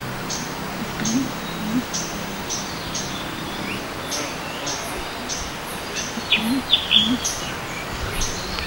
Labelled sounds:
Mountain Imperial Pigeon (Ducula badia)
- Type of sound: song
- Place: Fraser's Hill, Pahang, Malaysia
- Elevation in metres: 1200
- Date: 2013-09-12 16:00